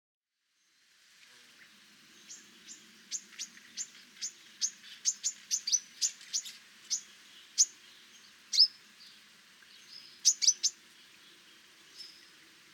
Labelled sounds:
Brown-throated Sunbird (Anthreptes malacensis)